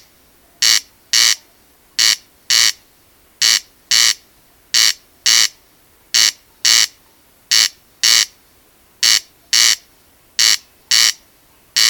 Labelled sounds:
Corn Crake (Crex crex)
- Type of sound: song